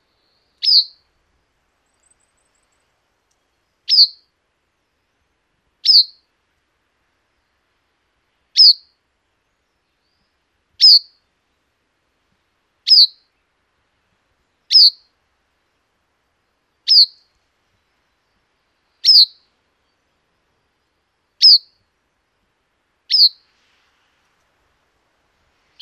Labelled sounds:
Bicknell's Thrush (Catharus bicknelli)
- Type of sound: call